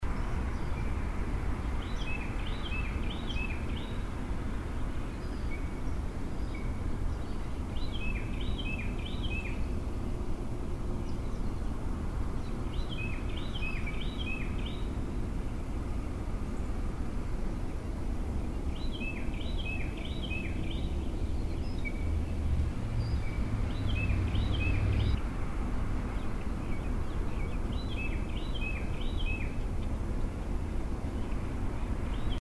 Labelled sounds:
Carolina Wren (Thryothorus ludovicianus)
- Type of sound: song
- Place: Slaterville Rd @ Honness (near Ithaca), Tompkins County, New York, United States
- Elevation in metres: 240
- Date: 2020-04-02 08:30
- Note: A second song of the Carolina Wren